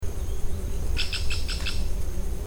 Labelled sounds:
Squirrel Cuckoo (Piaya cayana)
- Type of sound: call
- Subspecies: macroura
- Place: Forestal Belga (Cruce Caballero), San Pedro, Misiones, Argentina
- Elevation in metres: 420
- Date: 2019-10-11 10:00